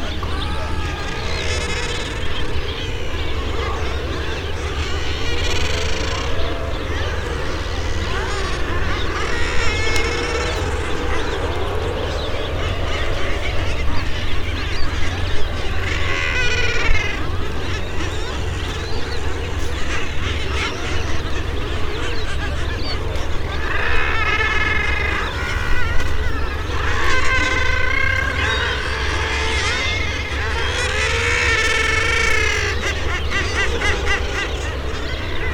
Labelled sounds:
Common Murre (Uria aalge)
- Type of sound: call